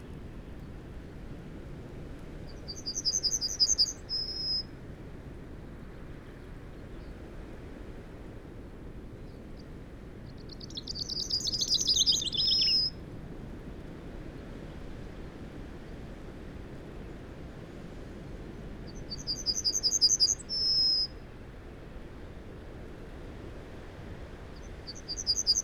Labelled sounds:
Yellowhammer (Emberiza citrinella)
- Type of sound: song